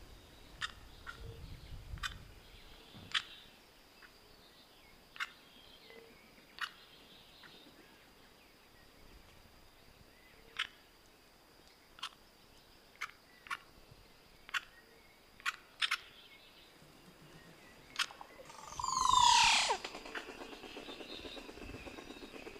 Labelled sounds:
Crested Oropendola (Psarocolius decumanus)